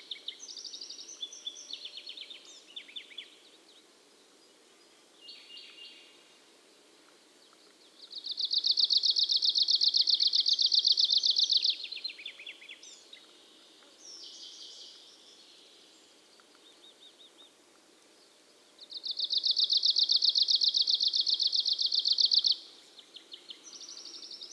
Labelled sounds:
Arctic Warbler (Phylloscopus borealis)
- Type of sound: song